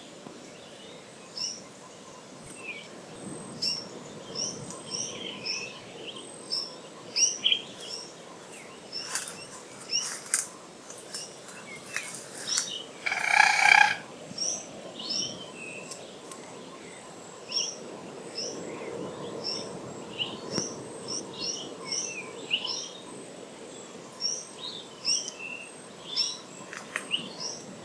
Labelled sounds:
African Broadbill (Smithornis capensis)
- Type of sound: flight call